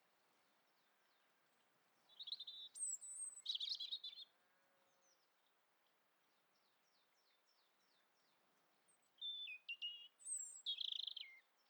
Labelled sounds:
European Robin (Erithacus rubecula)
- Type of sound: song